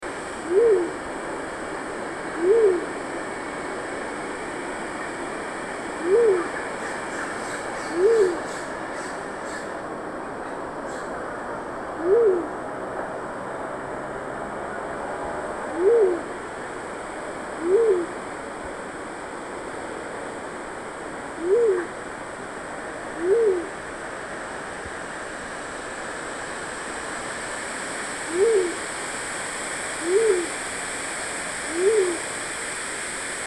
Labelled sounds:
Yellow-breasted Fruit Dove (Ptilinopus occipitalis)
- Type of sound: call
- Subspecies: occipitalis
- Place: Siquijor; Bandila, Philippines
- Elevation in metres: 500
- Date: 2010-05-11